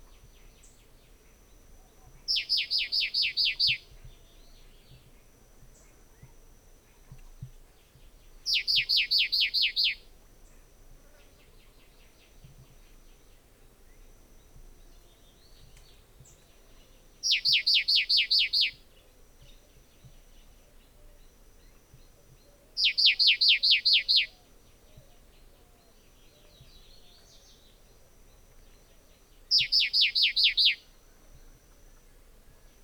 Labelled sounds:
Mangrove Vireo (Vireo pallens)
- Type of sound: call